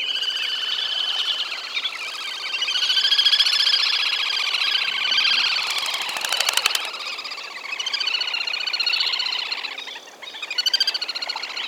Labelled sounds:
Little Grebe (Tachybaptus ruficollis)
- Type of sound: song